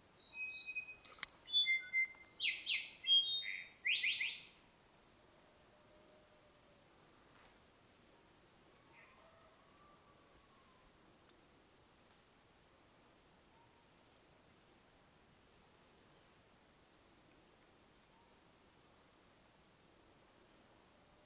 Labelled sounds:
Slate-colored Solitaire (Myadestes unicolor)